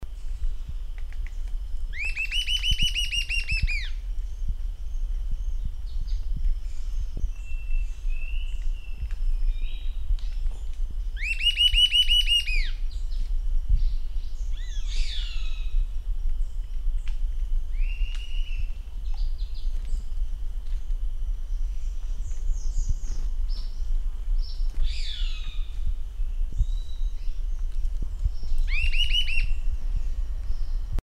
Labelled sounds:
Sibilant Sirystes (Sirystes sibilator)
- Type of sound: song
- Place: Marliéria, Marliéria, Minas Gerais, Brazil
- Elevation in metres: 550
- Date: 2015-07-31 13:00